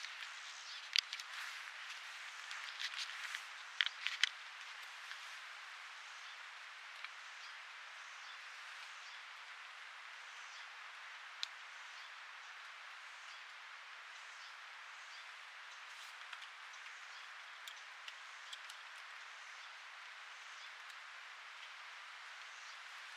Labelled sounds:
Rufous-browed Wren (Troglodytes rufociliatus)
- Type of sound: call
- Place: Reserva Biol. Cerro Uyuca, Francisco Morazán, Honduras
- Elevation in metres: 1800
- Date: 2016-12-28 10:30
- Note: Recording amplified and filtered. Habitat was ground level of lower cloud forest